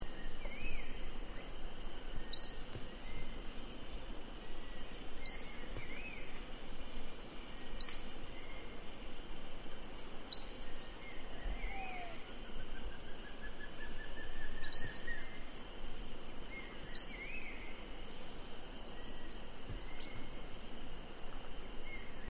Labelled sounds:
Short-tailed Pygmy Tyrant (Myiornis ecaudatus)
- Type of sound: call
- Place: Cristalino Jungle Lodge, MT, Brazil
- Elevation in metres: 260
- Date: 2011-09-23 06:27
- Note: Call notes from a bird perched in a tree overhead. Along the Caja trail at the "secret garden" in terra firme forest